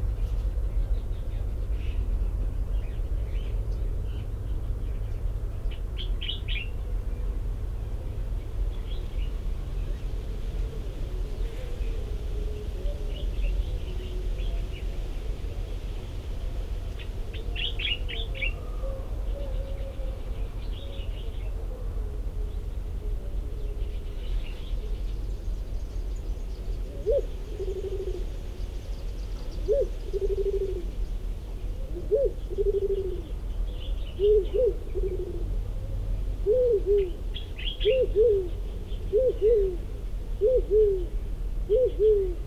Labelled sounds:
Mourning Collared Dove (Streptopelia decipiens)
- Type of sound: song